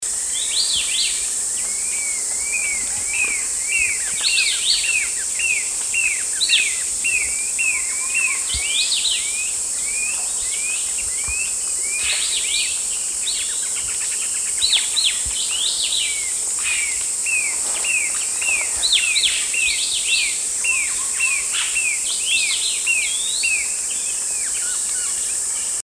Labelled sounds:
Ihering's Antwren (Myrmotherula iheringi)
- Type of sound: song
- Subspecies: oreni
- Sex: male
- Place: Ramal do Noca, Rio Branco, Acre, Brazil
- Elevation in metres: 200
- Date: 2018-08-08 08:00